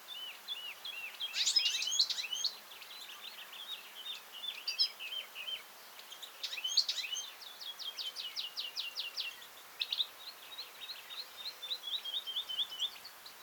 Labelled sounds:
European Goldfinch (Carduelis carduelis)